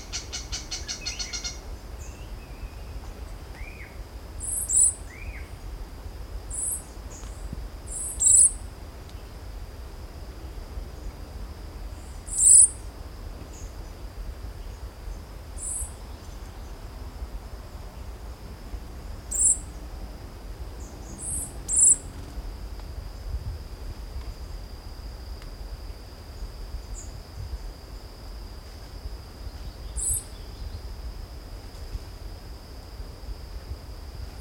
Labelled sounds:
Yellow-whiskered Bush Tanager (Chlorospingus parvirostris)
- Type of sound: call